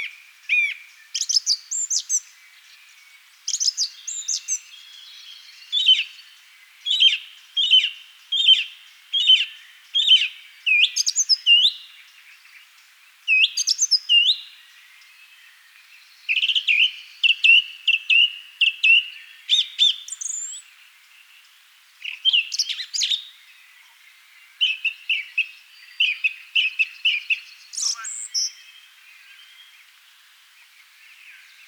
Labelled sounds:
Song Thrush (Turdus philomelos)
- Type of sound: song